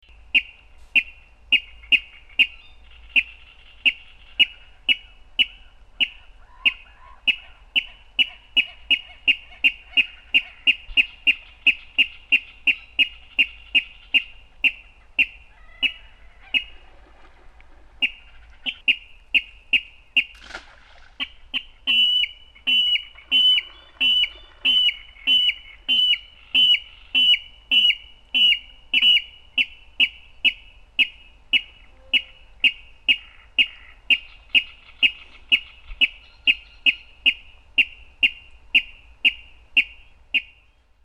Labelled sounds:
Water Rail (Rallus aquaticus)
- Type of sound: call, song
- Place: Säyhtee, Iitti, Finland
- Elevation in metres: 80
- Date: 1986-06-17